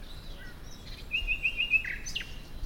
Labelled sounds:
Common Nightingale (Luscinia megarhynchos)
- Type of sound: song
- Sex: male
- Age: adult
- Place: Rebigue, Haute-Garonne, Occitanie, France
- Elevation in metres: 280
- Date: 2020-04-19 09:30